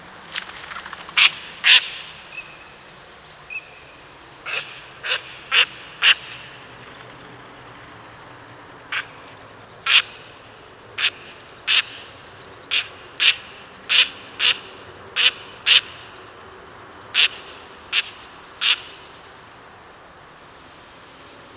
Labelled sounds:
Eurasian Teal (Anas crecca)
- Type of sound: call, flight call, nocturnal flight call
- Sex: female, male
- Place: Marais de Maincourt (near Dampierre-en-Yvelines), Yvelines, Île-de-France, France
- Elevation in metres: 100
- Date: 2023-02-18 18:00